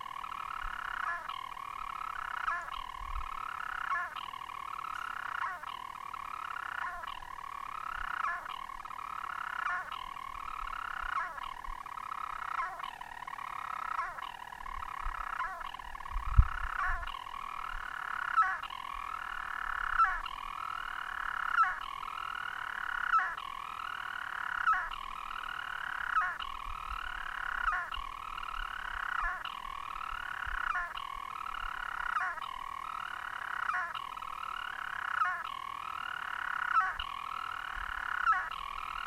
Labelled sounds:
European Storm Petrel (Hydrobates pelagicus)
- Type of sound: song